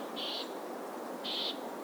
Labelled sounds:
Corsican Nuthatch (Sitta whiteheadi)
- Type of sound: call
- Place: Bavella, France
- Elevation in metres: 1200
- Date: 2023-07-01 10:00
- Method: in the hand
- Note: dry cry